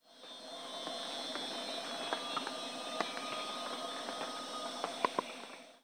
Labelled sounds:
Garnet Pitta (Erythropitta granatina)
- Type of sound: song
- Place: Seribu Riam, Murung Raya, Central Kalimantan, Indonesia
- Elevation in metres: 850
- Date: 2014-04-13 17:00